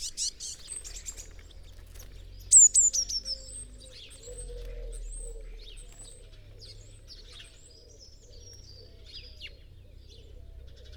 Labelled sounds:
Eurasian Blue Tit (Cyanistes caeruleus)
- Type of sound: call
- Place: Ryedale District (near Helperthorpe), North Yorkshire, England, United Kingdom
- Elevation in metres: 80
- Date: 2017-03-16 05:22
- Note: Blue tit call ... not filtered ... parabolic ... background noise ... recorded close to nest hole in outbuilding